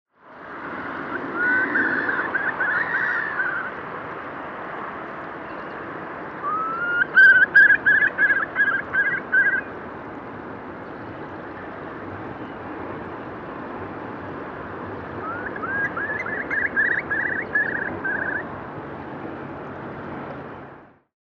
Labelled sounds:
Eurasian Curlew (Numenius arquata)
- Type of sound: call
- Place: Flauwerse Inlagen, Zeeland, Netherlands
- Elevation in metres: 0
- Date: 2020-07-16 21:00